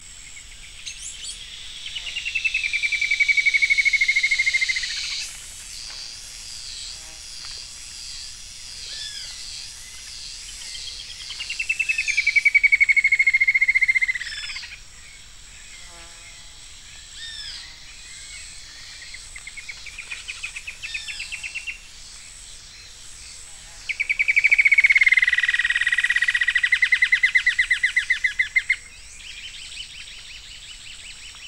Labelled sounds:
Straight-billed Woodcreeper (Dendroplex picus)
- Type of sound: song
- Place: Boca de Macareo, Delta Amac 20 -, Venezuela
- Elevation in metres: 60
- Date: 2003-08-03 18:00